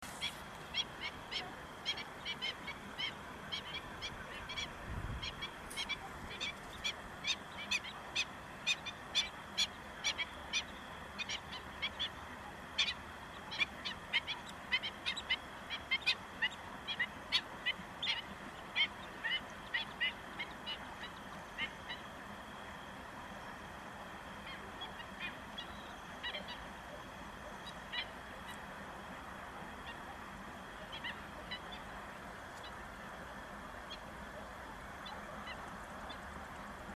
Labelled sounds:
Black-winged Stilt (Himantopus himantopus)
- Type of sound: flight call
- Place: Paul de Lagos, Lagos, Faro, Portugal
- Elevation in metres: 30
- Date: 2018-08-23 20:50